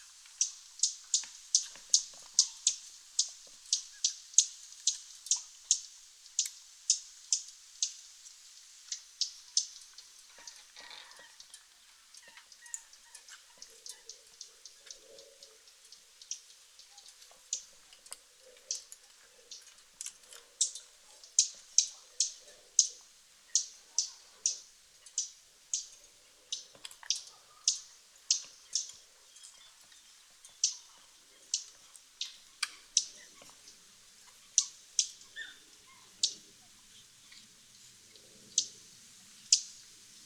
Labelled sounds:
Dusky Warbler (Phylloscopus fuscatus)
- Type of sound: call
- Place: Dongtan Nature Reserve, Chongming Island, Shanghai, China
- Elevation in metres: 0
- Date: 2023-12-05 12:34